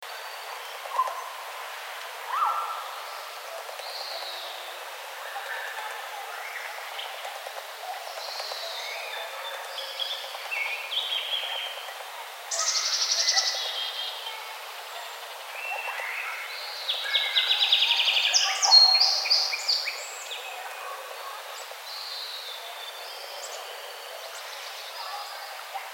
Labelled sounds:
Red-breasted Sapsucker (Sphyrapicus ruber)
- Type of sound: drumming
- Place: Warrior Point Trail, Sauvie Island, Columbia County, Oregon, United States
- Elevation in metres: 10
- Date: 2020-05-24 11:39
- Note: Bird drilling sap wells